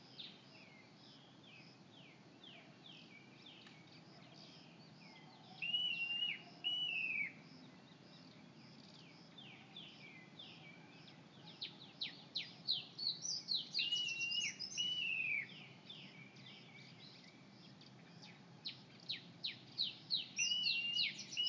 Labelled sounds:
Montane Nightjar (Caprimulgus poliocephalus)
- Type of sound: song